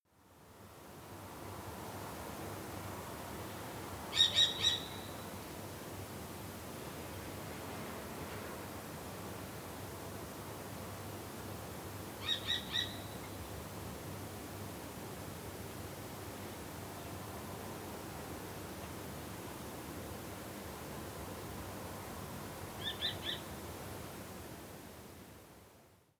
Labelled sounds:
Common Kestrel (Falco tinnunculus)
- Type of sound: call
- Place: Hochdorf / Enz, Baden-Württemberg, Germany
- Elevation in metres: 360
- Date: 2018-09-02 06:45
- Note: Early morning in village